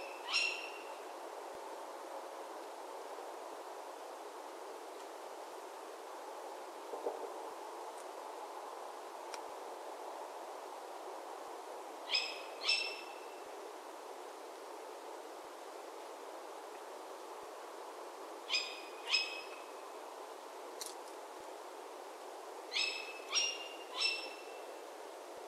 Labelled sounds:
Tawny Owl (Strix aluco)
- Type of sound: call